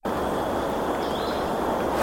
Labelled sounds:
Forest Elaenia (Myiopagis gaimardii)
- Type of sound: call
- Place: Santo Antônio do Leverger, Santo Antônio do Leverger, Mato Grosso, Brazil
- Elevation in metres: 150
- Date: 2013-08-10 08:00